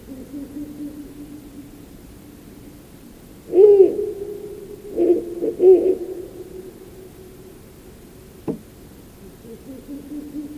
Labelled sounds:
Ural Owl (Strix uralensis)
- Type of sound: song